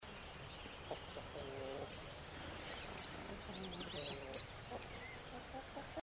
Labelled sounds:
Chestnut-capped Warbler (Basileuterus delattrii)
- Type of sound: call
- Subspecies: mesochrysus
- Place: Granja Villa Luz / Guadalupe, Huila, Colombia
- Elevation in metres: 900
- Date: 2021-03-20 09:00